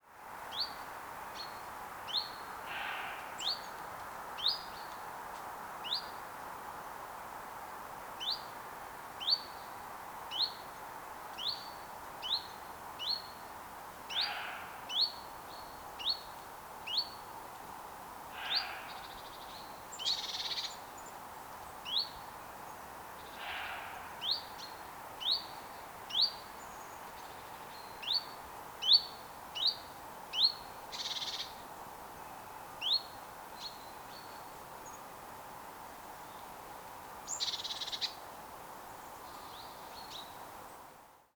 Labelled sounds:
Common Chiffchaff (Phylloscopus collybita)
- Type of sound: call
- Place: Wingert, Schlins, Vorarlberg, Austria
- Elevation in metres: 550
- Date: 2021-10-24 09:00
- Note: forest edge, Chiffchaff and Blue Tit foraging in a small tree (Acer campestre)